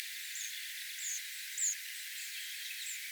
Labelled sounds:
Olive-backed Pipit (Anthus hodgsoni)
- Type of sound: call
- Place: Tankhoy, Kabansky District, Zapovednik Reserve, Buryatiya Republits, Russia, Russian Federation
- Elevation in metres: 525
- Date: 2018-05-31 06:22